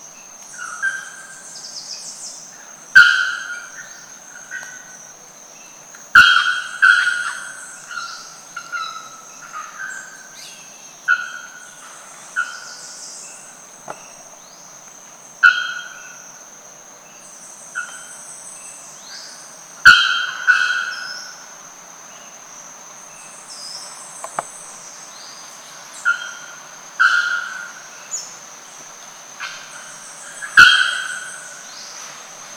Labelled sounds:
Bare-throated Bellbird (Procnias nudicollis)
- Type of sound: song